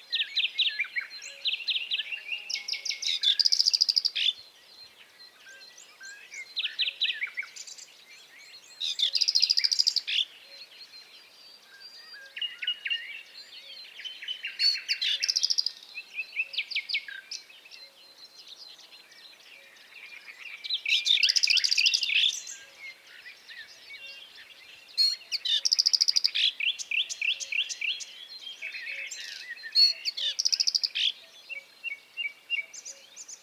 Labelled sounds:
Common Whitethroat (Curruca communis)